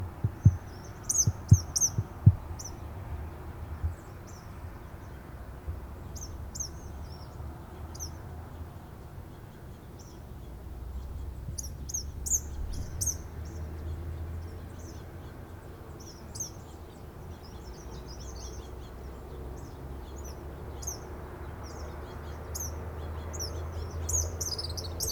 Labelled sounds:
Eastern Kingbird (Tyrannus tyrannus)
- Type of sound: call
- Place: Cut Bank, Glacier County, Montana, United States
- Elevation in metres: 1100
- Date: 2016-08-16 07:10